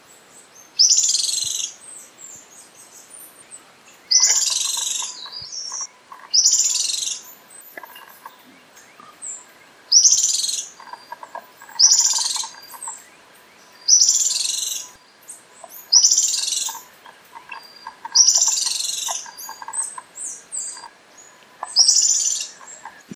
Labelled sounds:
White-lored Tyrannulet (Ornithion inerme)
- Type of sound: song
- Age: adult
- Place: ESEC de Murici, Murici-AL, Alagoas, Brazil
- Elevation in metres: 600
- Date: 2022-01-12 6:58